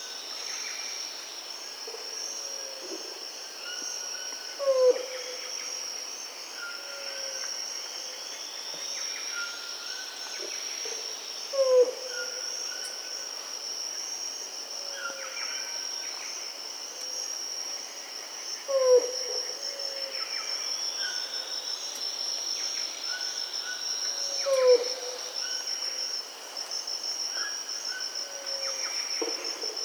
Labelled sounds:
Zigzag Heron (Zebrilus undulatus)
- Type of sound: song